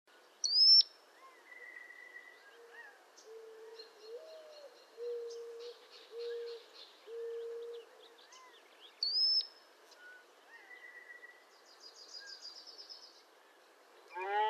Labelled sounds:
Brown-headed Cowbird (Molothrus ater)
- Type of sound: call, song
- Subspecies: artemisiae
- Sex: female, male
- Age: adult
- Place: San Simon Cienega, Cochise County, Arizona, United States
- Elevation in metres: 1100
- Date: 2020-05-13 08:02
- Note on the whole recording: male on top of an exposed perch 4 m up on a mesquite, a female seen nearby recently; interval shortened at 0:43, now 10 m up around the top of an isolated cottonwood tree, taking off at the end when a female flew by; all vocalizations by the male, including the rattle after 1:41, until the rattle at the very end, presumably by the female in flight